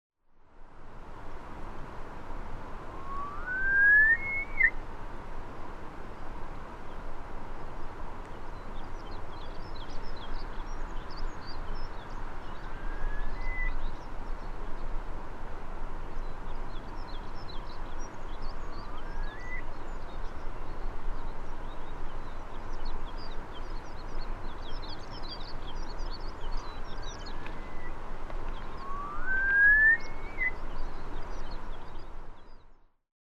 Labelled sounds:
Himalayan Snowcock (Tetraogallus himalayensis)
- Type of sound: call
- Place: Issyk Kul, Kyrgyzstan
- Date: 2023-05-21 09:00